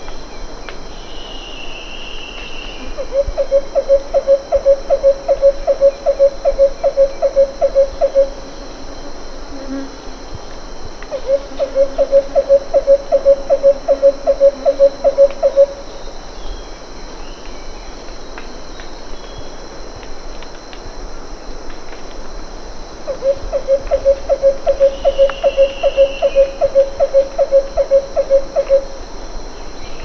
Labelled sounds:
Golden-whiskered Barbet (Psilopogon chrysopogon)
- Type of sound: song